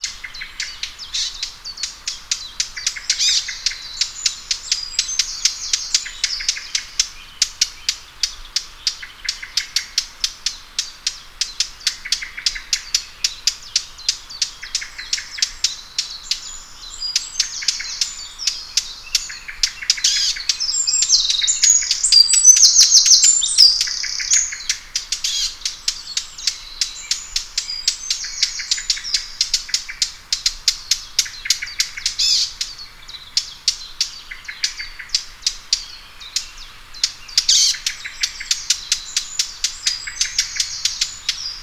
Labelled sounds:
Eurasian Blackcap (Sylvia atricapilla)
- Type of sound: alarm call
- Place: East Hertfordshire District, Hertfordshire, England, United Kingdom
- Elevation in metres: 90
- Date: 2023-06-07 07:30